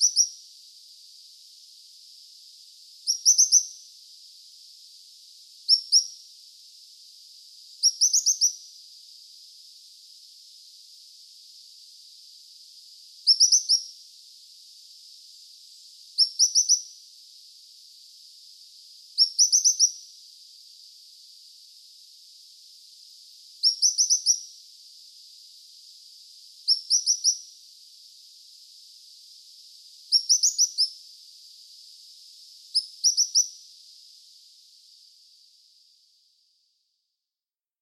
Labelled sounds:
Tropical Kingbird (Tyrannus melancholicus)
- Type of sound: call